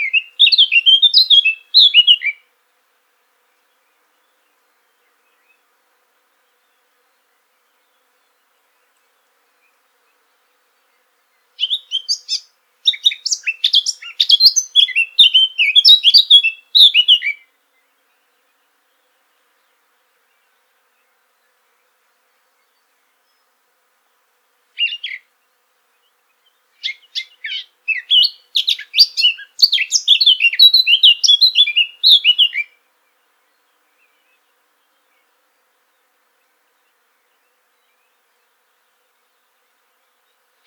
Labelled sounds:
Eurasian Blackcap (Sylvia atricapilla)
- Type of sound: song